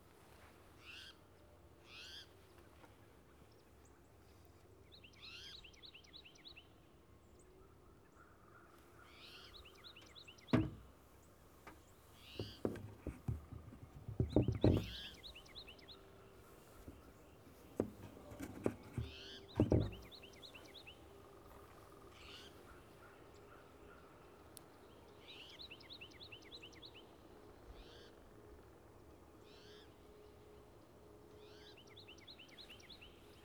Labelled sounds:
Spotted Towhee (Pipilo maculatus)
- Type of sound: call
- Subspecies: arcticus
- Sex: male
- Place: 1 (near Quitman), Bienville Parish, Louisiana, United States
- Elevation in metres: 70
- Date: 2013-01-19 07:34
- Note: Good early, fumbling noise later. Ascending "growl" call. Adult male in shrubby, sparsely-grassed thickets bordering road- somewhat open, dry, hilly. Numerous other birds there. SWSP/EAPH?- also at beginning. Mt Olive quad survey for Louisiana Winter Bird Atlas